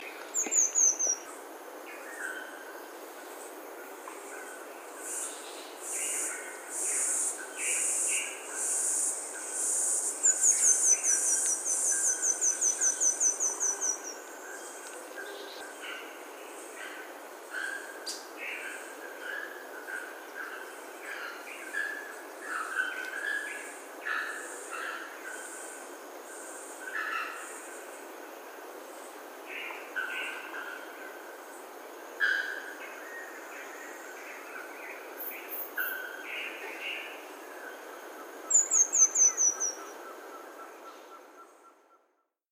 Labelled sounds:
Pin-tailed Manakin (Ilicura militaris)
- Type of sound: song
- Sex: male
- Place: Green Trail, Reserva Ecológica de Guapiaçu, RJ, Brazil
- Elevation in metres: 170
- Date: 2015-10-10 09:00